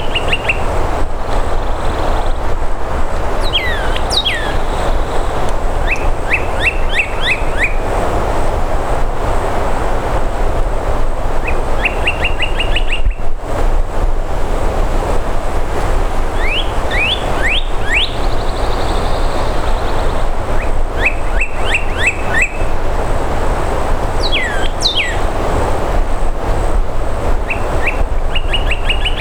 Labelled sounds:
Northern Cardinal (Cardinalis cardinalis)